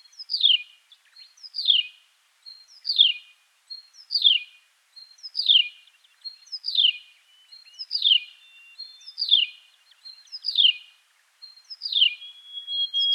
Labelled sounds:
Chirruping Wedgebill (Psophodes cristatus)
- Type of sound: song